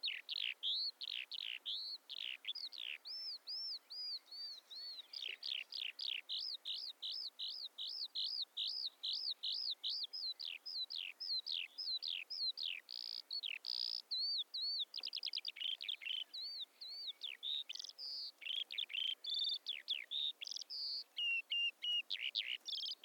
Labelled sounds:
Eurasian Skylark (Alauda arvensis)
- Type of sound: song